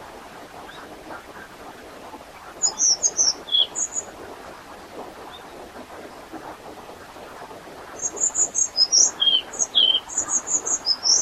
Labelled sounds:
Semicollared Flycatcher (Ficedula semitorquata)